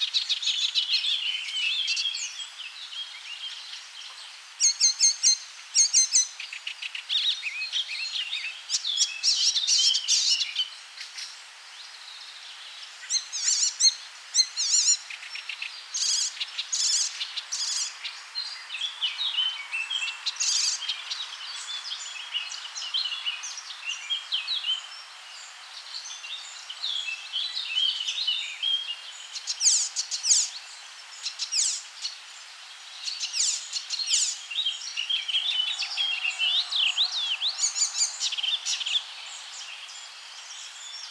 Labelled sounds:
Icterine Warbler (Hippolais icterina)